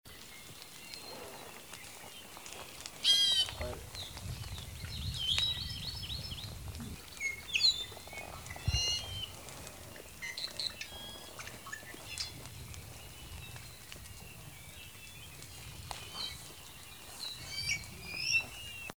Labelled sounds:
Iiwi (Drepanis coccinea)
- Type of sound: call, song
- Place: Hakalau NWR, E slope Mauna Kea, Hawai'i (Big Island), HA, United States
- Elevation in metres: 1900
- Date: 2007-03-25 12:20